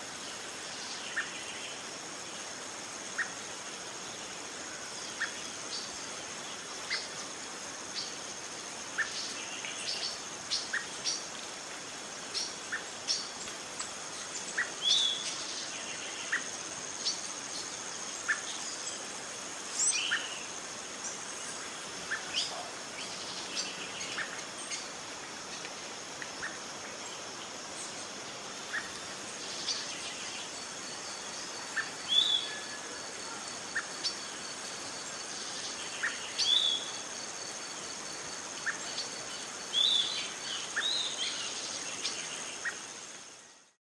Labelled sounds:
Piratic Flycatcher (Legatus leucophaius)
- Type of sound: song